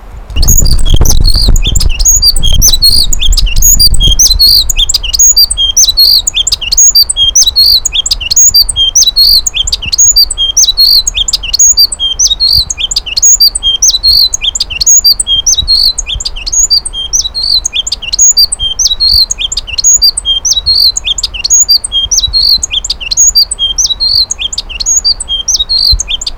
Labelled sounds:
Timberline Wren (Thryorchilus browni)
- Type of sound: song